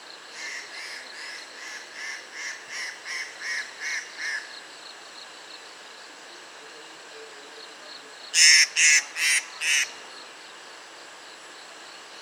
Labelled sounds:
White-bellied Treepie (Dendrocitta leucogastra)
- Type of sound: call